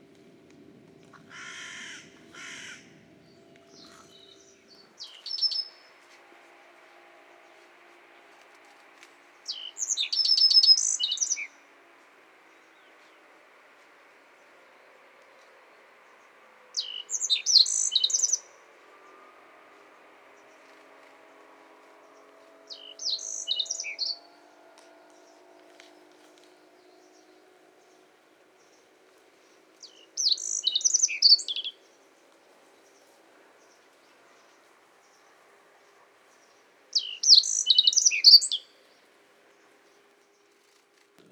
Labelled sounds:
Black-faced Bunting (Emberiza spodocephala)
- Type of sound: song